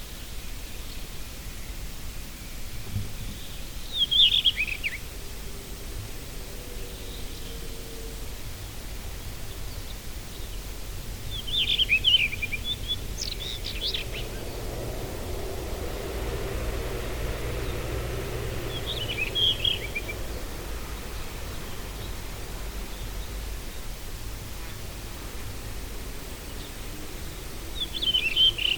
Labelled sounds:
Blue Rock Thrush (Monticola solitarius)
- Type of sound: song